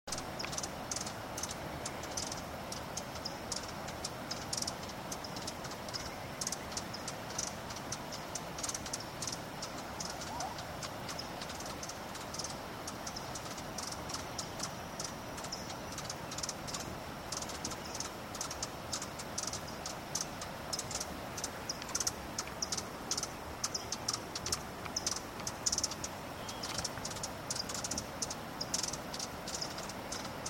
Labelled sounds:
Rufous-tailed Hummingbird (Amazilia tzacatl)
- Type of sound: flight call
- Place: PANACAM, Lodge, Honduras
- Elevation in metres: 800
- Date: 2018-12-25 10:30